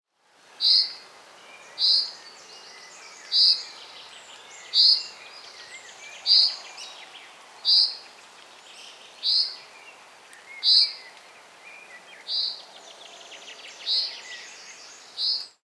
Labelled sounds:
Common Chaffinch (Fringilla coelebs)
- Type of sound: rain call
- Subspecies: transcaspia
- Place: Naharkhoran trail, Gorgan, Golestan Province, Iran
- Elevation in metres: 650
- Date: 2022-04-26 08:00